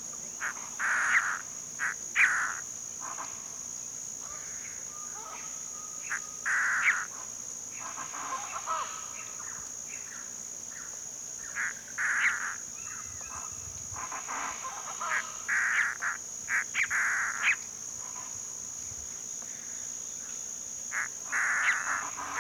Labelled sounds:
Mato Grosso Antbird (Cercomacra melanaria)
- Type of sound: duet